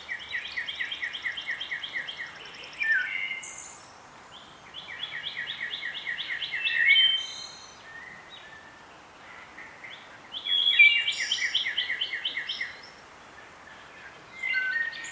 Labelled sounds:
Wood Thrush (Hylocichla mustelina)
- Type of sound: song